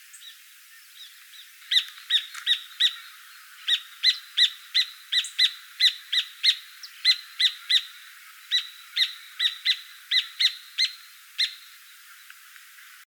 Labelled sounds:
Rufous Hornero (Furnarius rufus)
- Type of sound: call, dawn song
- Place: José de la Quintana, Santa María, Córdoba, Argentina
- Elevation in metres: 500
- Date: 2023-07-29 18:00